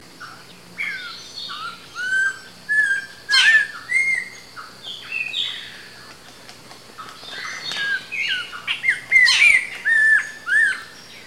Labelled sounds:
Audubon's Oriole (Icterus graduacauda)
- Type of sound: song
- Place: Rancho El Cielo, Tamaulipas, Mexico
- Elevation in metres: 1000
- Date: 2000-06-04 11:00
- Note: ID certainty 100%. (Archiv. tape 103 side A track 24 seq. B)